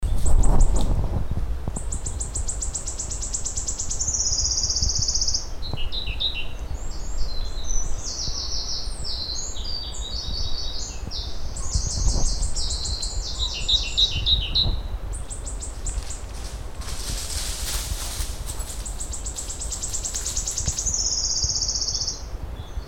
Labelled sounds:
Wood Warbler (Phylloscopus sibilatrix)
- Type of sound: song
- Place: Radøy, Hordaland, Norway
- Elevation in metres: 30
- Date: 2014-05-14 10:00